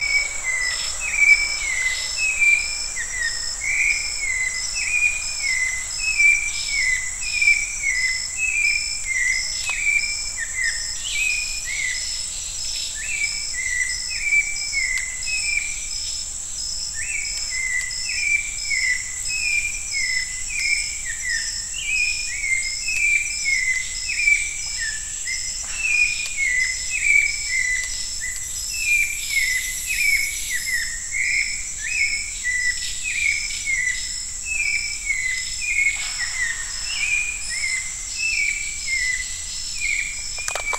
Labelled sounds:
Cocoa Thrush (Turdus fumigatus)
- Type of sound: song
- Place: Balneario Subucual, Sucre, Venezuela
- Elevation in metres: 0
- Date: 2003-07-29 17:30
- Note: ID certainty 100%. (Archiv. tape 173 side B track 24 seq. A)